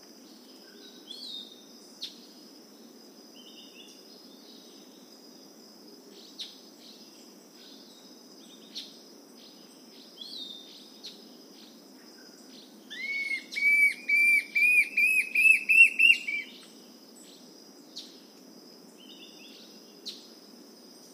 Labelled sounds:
Tufted Antshrike (Mackenziaena severa)
- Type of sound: song